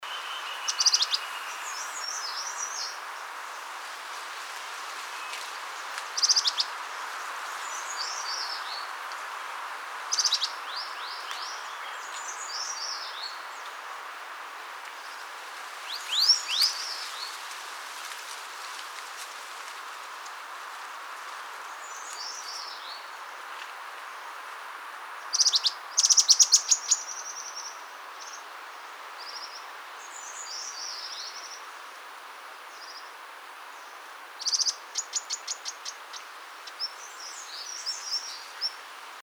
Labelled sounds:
Bar-winged Flycatcher-shrike (Hemipus picatus)
- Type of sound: song
- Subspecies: picatus
- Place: east of Ho Tuyen Lam Lake, Dalat Plateau, Lam Ha District, Lâm Đồng, Vietnam
- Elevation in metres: 1500
- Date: 2014-03-10 07:50